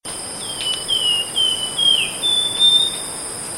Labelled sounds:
Javan Fulvetta (Alcippe pyrrhoptera)
- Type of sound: song
- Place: Gede Pangrango National Park, West Java Province, Java, Indonesia
- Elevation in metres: 1700
- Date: 2015-03-20 15:00
- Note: Same bird as in XC226987